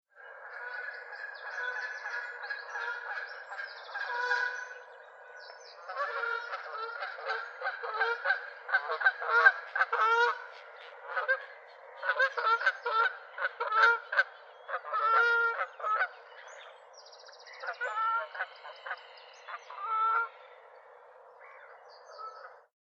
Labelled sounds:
Canada Goose (Branta canadensis)
- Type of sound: flight call
- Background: Rietgors)
- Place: Smientenplas, Kallo, Oost-Vlaanderen, Belgium
- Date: 2007-04-08 09:50
- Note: Two birds in flight